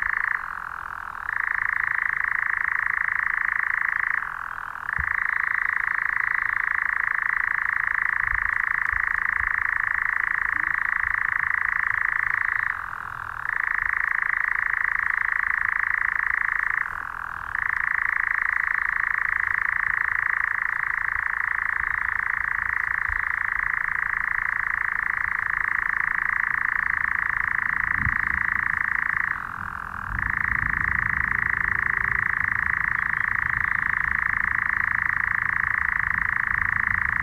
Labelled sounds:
European Nightjar (Caprimulgus europaeus)